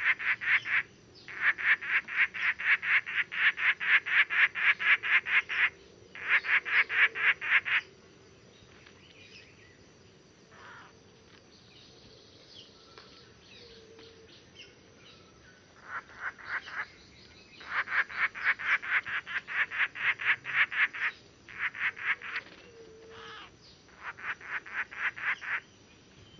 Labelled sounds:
Yellow-billed Cacique (Amblycercus holosericeus)
- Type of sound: call